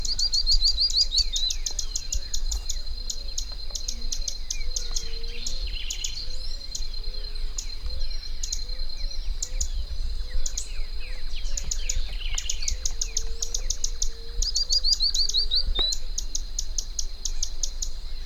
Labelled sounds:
Tropical Gnatcatcher (Polioptila plumbea)
- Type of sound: song
- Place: Bandeira, Minas Gerais, Brazil
- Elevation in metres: 400
- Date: 2016-09-19 07:00